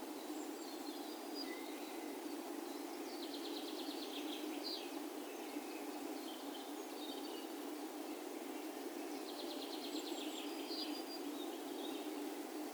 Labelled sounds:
European Robin (Erithacus rubecula)
- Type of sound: song